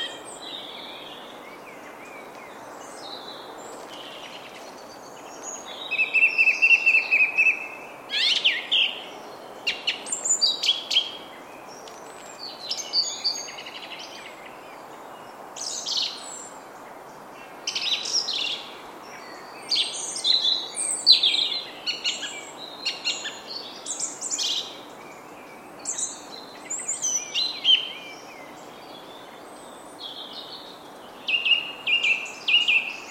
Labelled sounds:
Song Thrush (Turdus philomelos)
- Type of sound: song